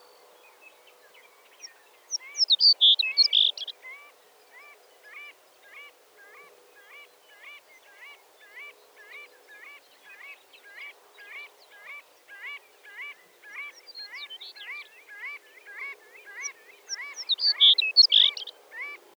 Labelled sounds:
Chestnut-collared Longspur (Calcarius ornatus)